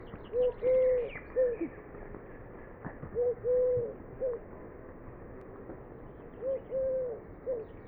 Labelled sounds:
Eurasian Collared Dove (Streptopelia decaocto)
- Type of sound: song
- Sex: male
- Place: Arboussols, Pyrénées-Orientales, Occitanie, France
- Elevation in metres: 600
- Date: 2021-06-09 06:41